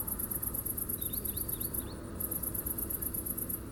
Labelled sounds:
Green Sandpiper (Tringa ochropus)
- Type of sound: nocturnal flight call
- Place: Saint-Junien, Haute-Vienne, Nouvelle-Aquitaine, France
- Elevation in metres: 220
- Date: 2022-07-22 00:40